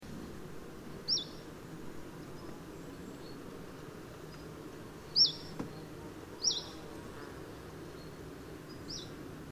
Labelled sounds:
Common Chiffchaff (Phylloscopus collybita)
- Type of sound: call
- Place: L'Anoia (near El Bruc), Barcelona, Catalunya, Spain
- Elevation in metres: 700
- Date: 2016-10-27 14:25